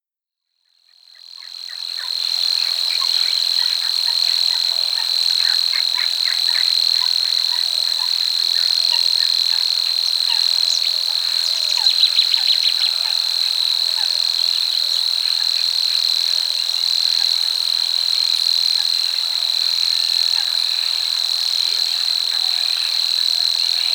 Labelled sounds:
Savi's Warbler (Locustella luscinioides)
- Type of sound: song
- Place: Majorca (near Muro), Illes Balears, Illes Balears, Spain
- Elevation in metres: 0
- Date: 2018-03-29 19:30
- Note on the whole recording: High-pass filtered, fade in&out, normalized. Bird singing at 30-40m at eye-level from dense reed bed at dusk on a calm evening